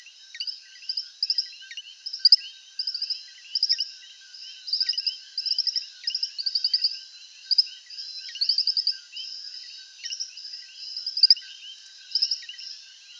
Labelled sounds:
Puerto Rican Grassfrog (Eleutherodactylus brittoni)
- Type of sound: advertisement call
- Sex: male
- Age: adult
- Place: Naguabo, Río Blanco, Naguabo, Puerto Rico
- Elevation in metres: 20
- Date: 2013-05-22 21:45
- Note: Heavily filtered to remove other louder species